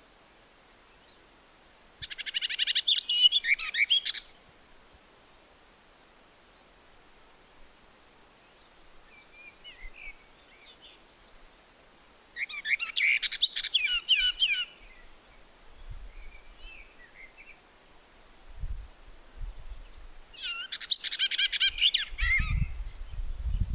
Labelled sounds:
Western Orphean Warbler (Curruca hortensis)
- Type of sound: song